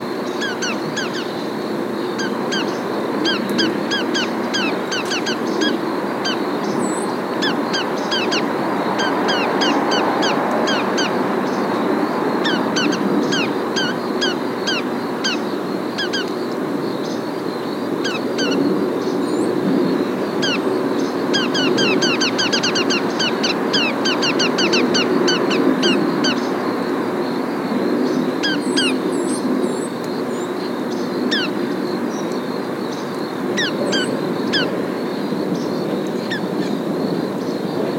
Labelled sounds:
Rufous-crowned Sparrow (Aimophila ruficeps)
- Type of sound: call
- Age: adult
- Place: East Loma Alta Drive, Altadena, Los Angeles County, California, United States
- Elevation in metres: 460
- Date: 2020-12-17 16:52
- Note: Possible alarm calls and soft, high-pitched calls (from a second bird) recorded about 8 minutes after sunset in a patch of chaparral in a suburban neighborhood near the northern edge of town. Recorded at a range of about 10 meters. Equipment: Sony PCM-M10, Sennheiser ME62, and a Telinga 22 inch parabola. Edits: trimmed and normalized to -3 dB. Neighborhood noise from distant cars and a fan in a nearby house is also audible